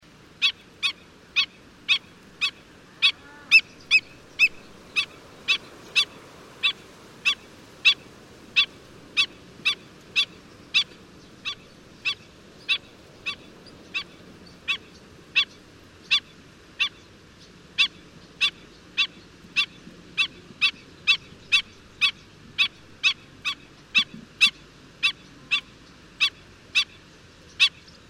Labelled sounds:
Black-winged Stilt (Himantopus himantopus)
- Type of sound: call
- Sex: male
- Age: adult
- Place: Torres de Segre, Segrià, Catalunya, Spain
- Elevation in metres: 120
- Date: 2021-08-17 10:30